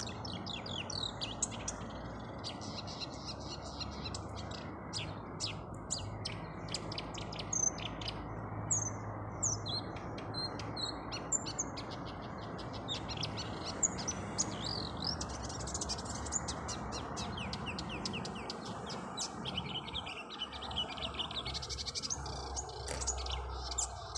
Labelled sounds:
Marsh Warbler (Acrocephalus palustris)
- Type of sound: song